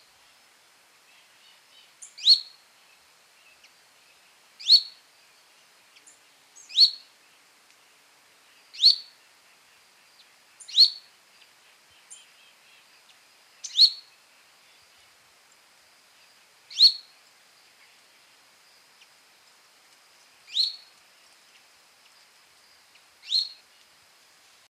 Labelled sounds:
Yellow-olive Flatbill (Tolmomyias sulphurescens)
- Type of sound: call